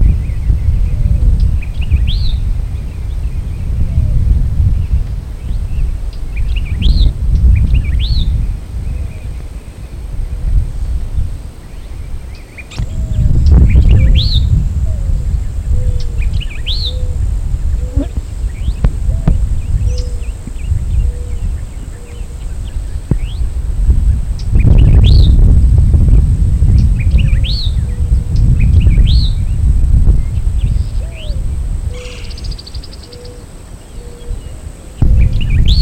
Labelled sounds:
White-eyed Vireo (Vireo griseus)
- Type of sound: song